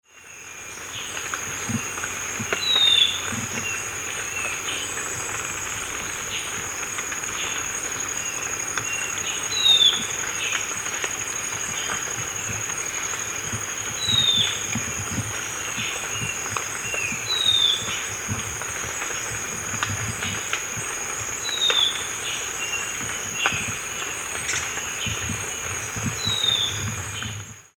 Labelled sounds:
Tawny-faced Gnatwren (Microbates cinereiventris)
- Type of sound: call
- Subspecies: cinereiventris
- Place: Pichincha: Río Silanche N Simón Bolívar, Ecuador
- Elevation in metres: 450
- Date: 1996-01-06 07:45